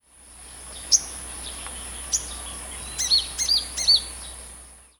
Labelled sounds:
Olive-backed Sunbird (Cinnyris jugularis)
- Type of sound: song
- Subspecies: ornatus
- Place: Sumatra, Kabupaten Pelalawan, Riau, Indonesia
- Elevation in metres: 10
- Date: 2019-06-01 06:30